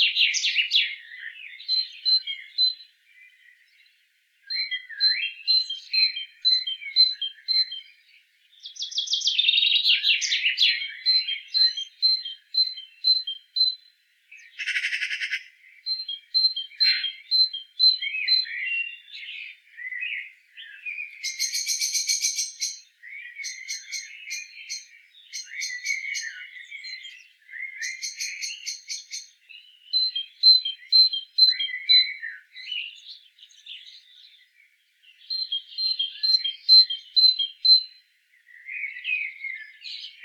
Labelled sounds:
Great Tit (Parus major)
- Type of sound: song